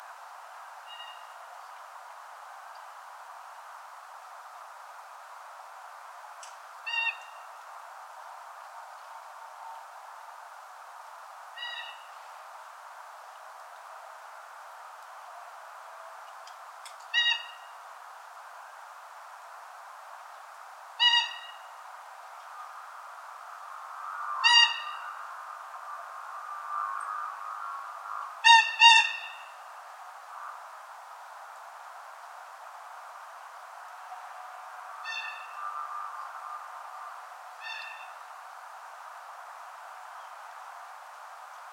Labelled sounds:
Eurasian Coot (Fulica atra)
- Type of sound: flight call
- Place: tuin Guus, Laplacestraat Amsterdam, Netherlands
- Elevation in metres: -5
- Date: 2019-04-18 23:13